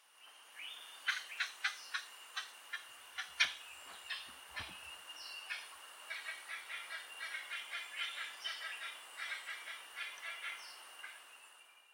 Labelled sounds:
Swamp Palm Bulbul (Thescelocichla leucopleura)
- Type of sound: call
- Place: Parc National de la Forêt du Banco, Abidjan, Ivory Coast
- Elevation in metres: 30
- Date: 2016-07-24 10:45
- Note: 3-4 birds together in bamboo